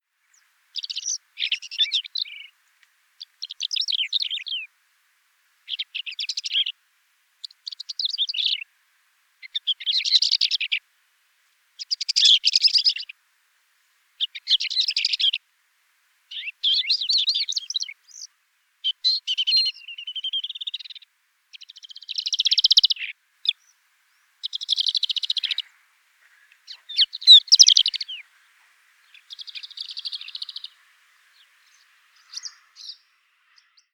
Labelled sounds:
Greater Short-toed Lark (Calandrella brachydactyla)
- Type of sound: song flight
- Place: Grosseto town susburbs, Italy
- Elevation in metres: 0
- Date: 2010-06-14 17:15
- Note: a pair near the nest site